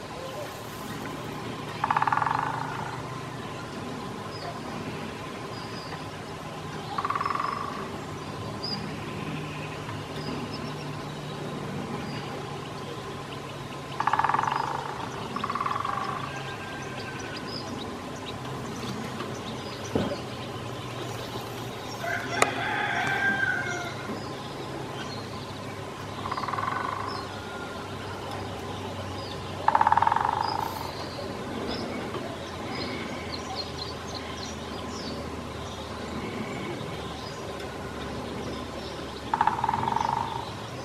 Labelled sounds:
Syrian Woodpecker (Dendrocopos syriacus)
- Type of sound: drumming
- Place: Artik, Armenia
- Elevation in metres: 1800
- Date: 2019-09-07 06:30